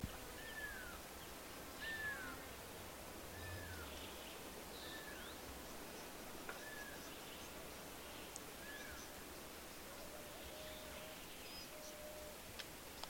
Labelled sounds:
Pearl-spotted Owlet (Glaucidium perlatum)
- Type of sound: song
- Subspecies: perlatum
- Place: Parc du W, Tillabéri Region, Niger
- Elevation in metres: 200
- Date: 2018-12-11 12:00
- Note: Distant song in the middle of the day